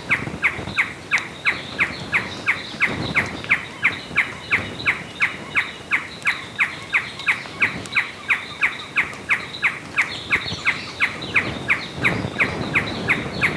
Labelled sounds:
Rufous-vented Tapaculo (Scytalopus femoralis)
- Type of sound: song